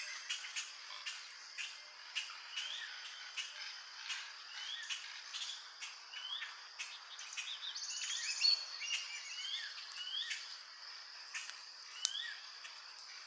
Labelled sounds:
Common Black Hawk (Buteogallus anthracinus)
- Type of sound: song